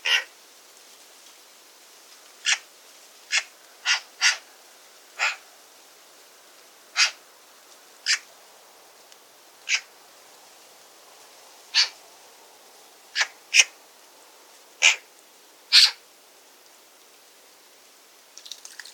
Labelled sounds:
Eurasian Magpie (Pica pica)
- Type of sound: call